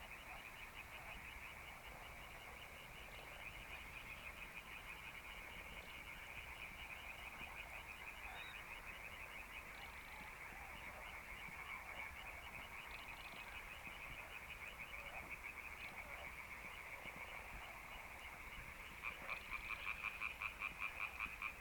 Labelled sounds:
Baillon's Crake (Zapornia pusilla)
- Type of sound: song